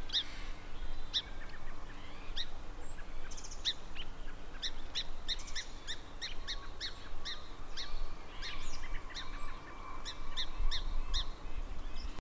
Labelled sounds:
Song Sparrow (Melospiza melodia)
- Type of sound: call